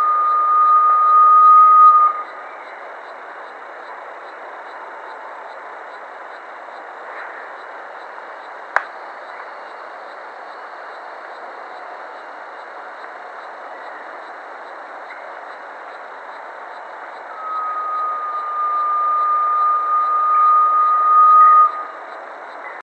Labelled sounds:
Black-crowned Pitta (Erythropitta ussheri)
- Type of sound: song